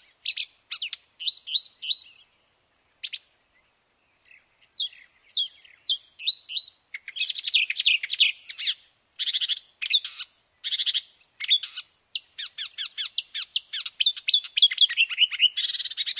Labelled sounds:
Marsh Warbler (Acrocephalus palustris)